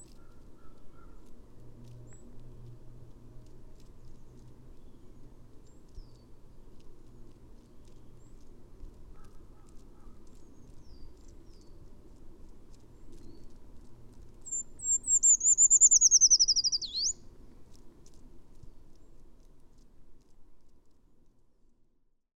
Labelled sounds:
Eurasian Treecreeper (Certhia familiaris)
- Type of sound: song